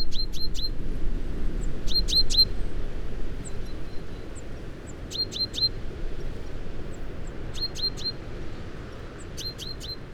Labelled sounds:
Great Tit (Parus major)
- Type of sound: call